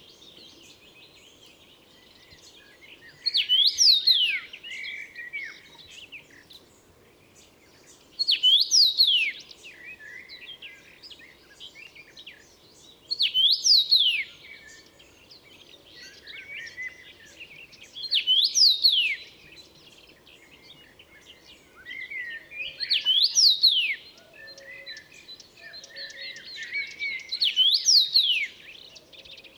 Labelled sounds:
Common Rosefinch (Carpodacus erythrinus)
- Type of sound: song